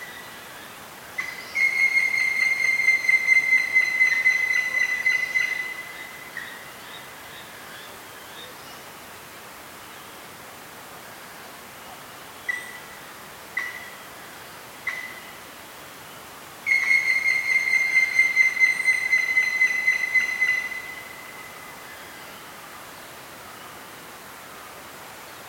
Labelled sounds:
Grey-headed Woodpecker (Picus canus)